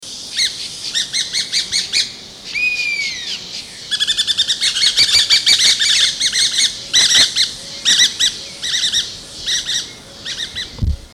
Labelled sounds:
Grey-breasted Parakeet (Pyrrhura griseipectus)
- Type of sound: call
- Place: Serra de Baturité, Ceará, Brazil
- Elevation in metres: 690
- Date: 2007-01-18 11:00